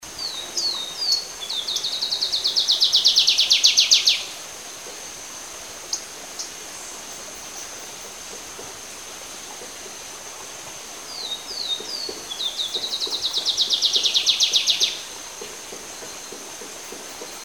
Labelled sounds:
Buff-rumped Warbler (Myiothlypis fulvicauda)
- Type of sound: song
- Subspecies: semicervina
- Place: Esmeraldas: Reserva Canandé, Ecuador
- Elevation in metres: 312
- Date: 2021-11-18 07:41